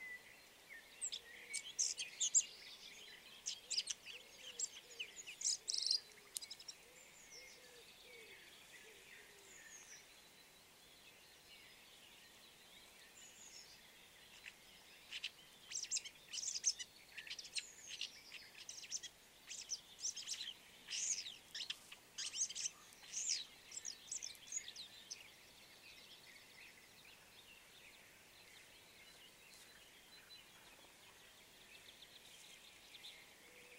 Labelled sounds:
Red-backed Shrike (Lanius collurio)